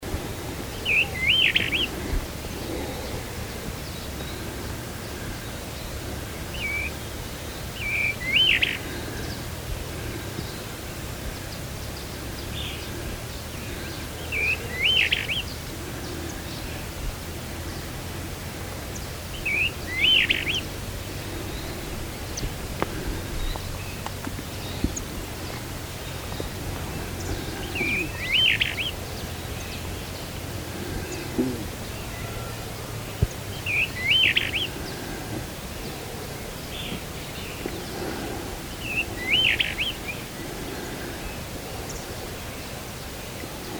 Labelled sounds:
Highland Elaenia (Elaenia obscura)
- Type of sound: dawn song
- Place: Chuquisaca: Virquipampa Campamento, 14.2 km SE Padilla, Bolivia
- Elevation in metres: 2630
- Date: 2023-01-16 05:50